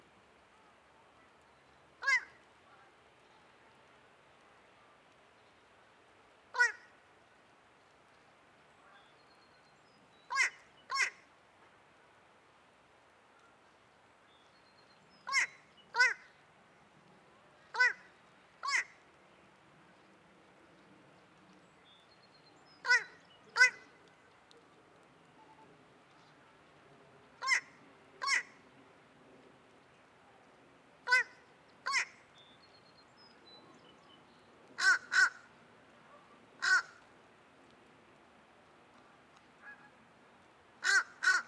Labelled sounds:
Fish Crow (Corvus ossifragus)
- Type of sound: call, song
- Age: adult
- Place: Long Island (near Northport), Suffolk County, New York, United States
- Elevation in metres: 0
- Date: 2020-02-26 07:30
- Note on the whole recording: Small high pass filter employed. Bird calling from atop beach-side gazebo